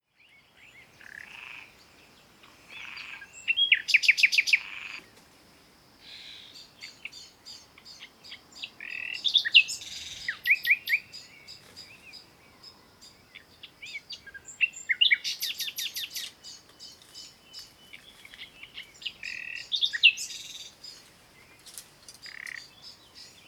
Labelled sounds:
Common Nightingale (Luscinia megarhynchos)
- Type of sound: song
- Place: Santiago (near Tavira), Tavira, Faro, Portugal
- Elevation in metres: 10
- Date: 2020-04-11 20:14